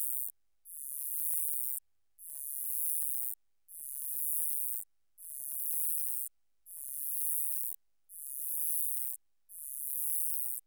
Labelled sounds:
Rough Saddle Bush-cricket (Uromenus rugosicollis)
- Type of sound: calling song